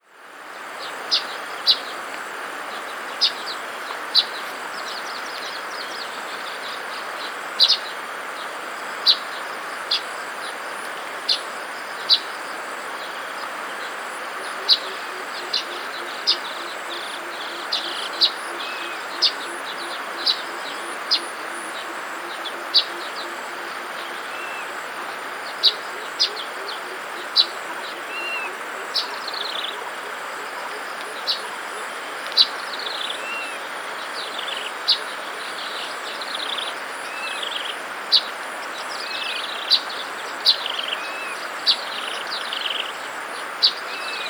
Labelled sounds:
Baya Weaver (Ploceus philippinus)
- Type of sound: call
- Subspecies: angelorum
- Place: Lai Ngao (near Muang Yai), Wiang Kaen District, Chiang Rai, Thailand
- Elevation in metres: 340
- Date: 2023-08-15 18:30
- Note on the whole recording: Two individuals in tall grass in estuary. There must be hundreds of nests scattered across a 5km x 5km area